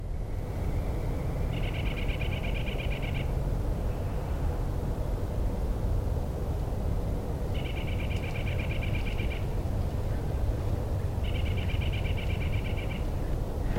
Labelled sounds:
White-breasted Nuthatch (Sitta carolinensis)
- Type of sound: song
- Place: Missoula, Missoula County, Montana, United States
- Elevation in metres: 950
- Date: 2016-03-04 12:03